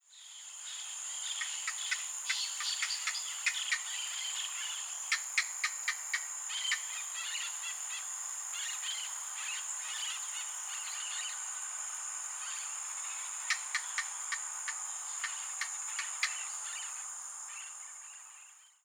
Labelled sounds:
Green Heron (Butorides virescens)
- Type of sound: call
- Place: Provincia de Puntarenas; road to Playa Linda, Costa Rica
- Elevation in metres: 0
- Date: 2016-11-28 08:00
- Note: Field Number: CR2016 JRS 198